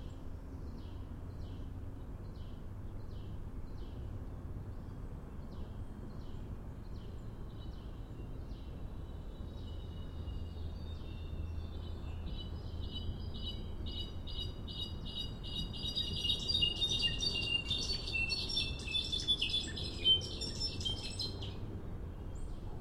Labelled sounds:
Brown-backed Solitaire (Myadestes occidentalis)
- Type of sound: song